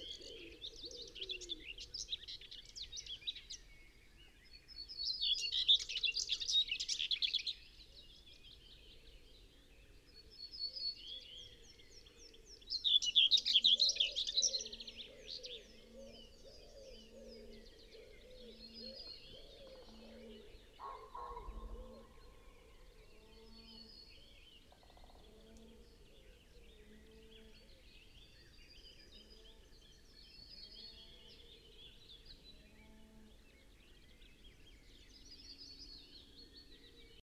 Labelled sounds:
Ortolan Bunting (Emberiza hortulana)
- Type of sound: song